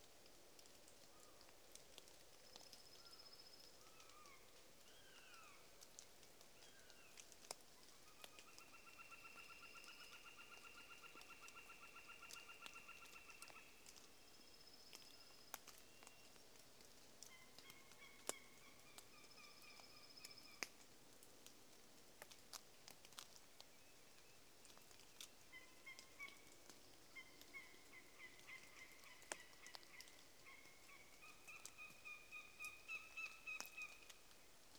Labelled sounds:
Northern Goshawk (Accipiter gentilis)
- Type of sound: call